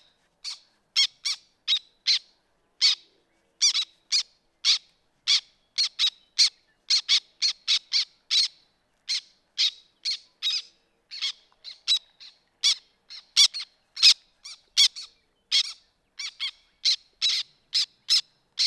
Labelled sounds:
Black Tern (Chlidonias niger)
- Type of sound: call